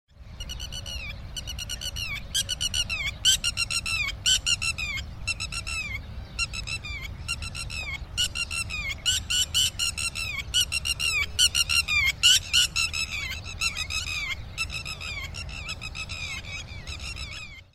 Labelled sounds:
Red-wattled Lapwing (Vanellus indicus)
- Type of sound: alarm call
- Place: Pivot Fields, Dubai, United Arab Emirates
- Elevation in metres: 30
- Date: 2013-02-15